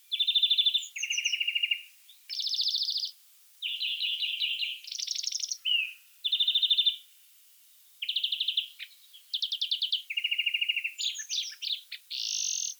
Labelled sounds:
European Greenfinch (Chloris chloris)
- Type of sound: song